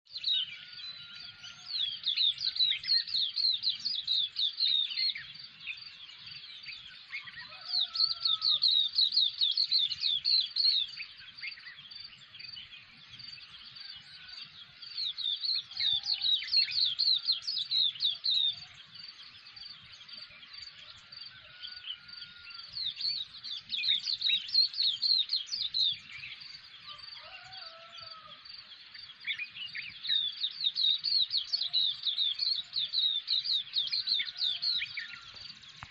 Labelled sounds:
Pale White-eye (Zosterops flavilateralis)
- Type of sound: song
- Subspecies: flavilateralis
- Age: adult
- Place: Mandegee farm, oloitoktok, Kenya
- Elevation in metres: 1500
- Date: 2020-11-14 5:58
- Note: bird seen between finger eurphorbia branches